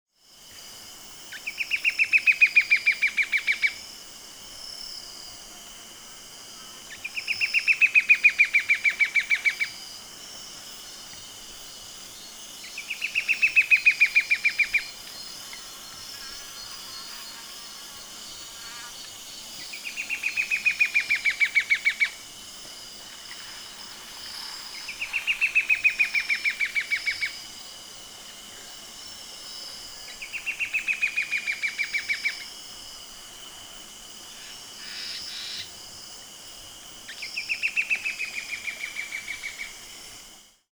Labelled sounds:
White-flanked Antwren (Myrmotherula axillaris)
- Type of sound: song
- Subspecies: axillaris
- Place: Cristalino Jungle Lodge, MT, Brazil
- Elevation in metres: 200
- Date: 2011-08-18 17:40